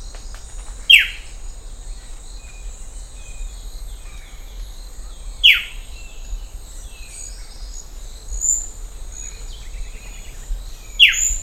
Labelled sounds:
Riverside Wren (Cantorchilus semibadius)
- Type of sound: song